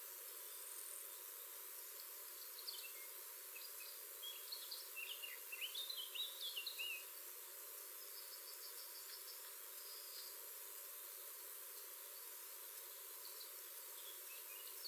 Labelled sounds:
Eurasian Blackcap (Sylvia atricapilla)
- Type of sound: song